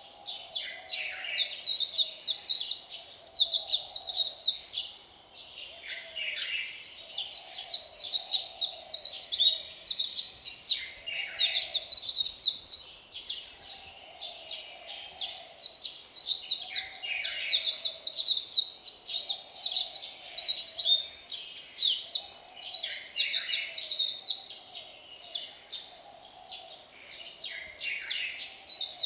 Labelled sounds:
Swinhoe's White-eye (Zosterops simplex)
- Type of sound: dawn song